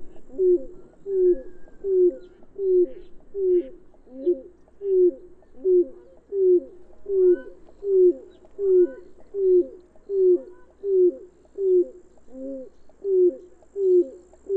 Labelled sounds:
Grey Crowned Crane (Balearica regulorum)
- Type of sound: call